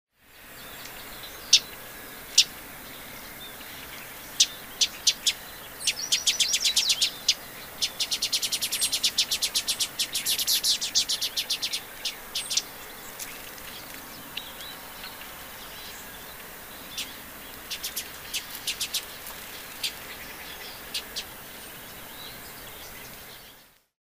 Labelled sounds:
Common Yellowthroat (Geothlypis trichas)
- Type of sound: begging call
- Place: Tijuana River Valley Regional Park Community Garden, San Diego County, California, United States
- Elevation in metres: 10
- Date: 2019-08-06 07:34